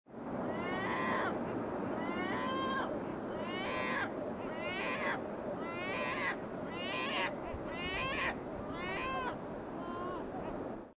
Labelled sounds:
Yellow-legged Gull (Larus michahellis)
- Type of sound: call
- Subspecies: atlantis
- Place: Montaña Clara, Lanzarote, Las Palmas, Canary Islands, Spain
- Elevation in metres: 200
- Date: 2020-01-31 05:00